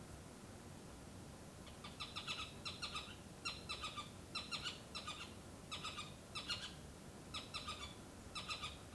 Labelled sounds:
Little Owl (Athene noctua)
- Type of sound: alarm call
- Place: Sant'Agata bolognese, Città Metropolitana di Bologna, Emilia-Romagna, Italy
- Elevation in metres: 20
- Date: 2020-11-09 02:30